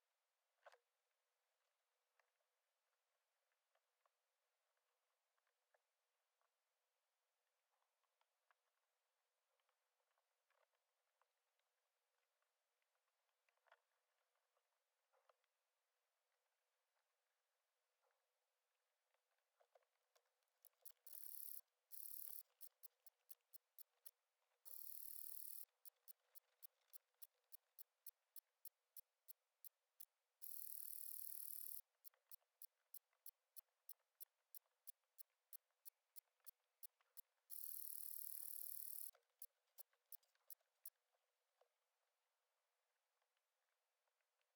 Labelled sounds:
Caribbean meadow katydid (Conocephalus cinereus)
- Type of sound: calling song